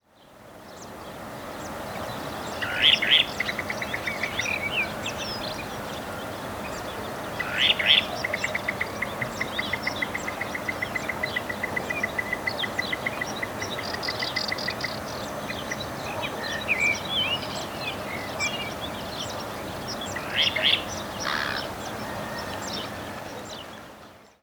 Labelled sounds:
Kentish Plover (Charadrius alexandrinus)
- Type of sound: call
- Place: Salinas da Ribeira do Almargem, Tavira, Faro, Portugal
- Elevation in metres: 0
- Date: 2022-05-01 08:10